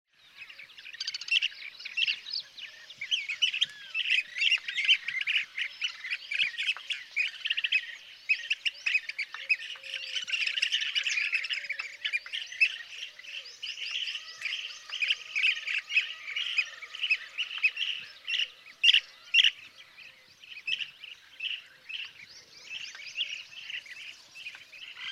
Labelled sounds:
Blue-tailed Bee-eater (Merops philippinus)
- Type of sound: call
- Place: Corbett NP, Uttaranchal, India
- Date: 2019-04-10 08:30
- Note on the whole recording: Calls of birds at a breeding colony